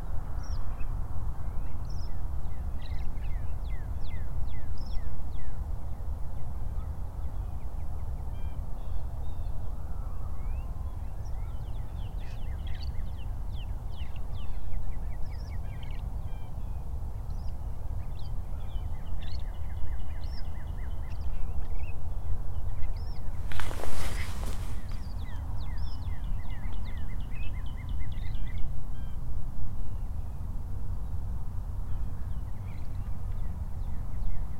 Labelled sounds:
Northern Shrike (Lanius borealis)
- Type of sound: call